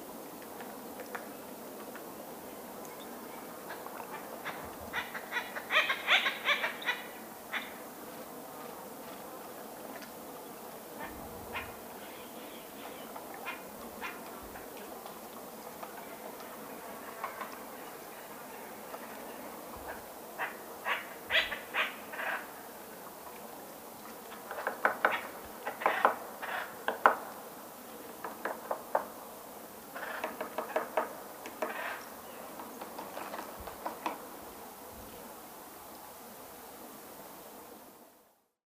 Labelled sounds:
Acorn Woodpecker (Melanerpes formicivorus)
- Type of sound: call